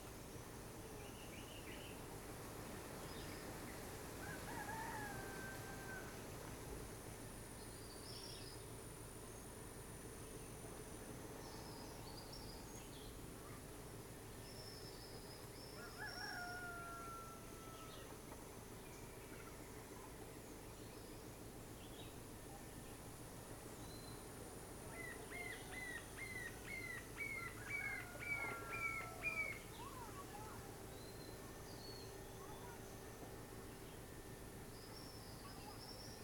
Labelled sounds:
Green-tailed Jacamar (Galbula galbula)
- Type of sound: song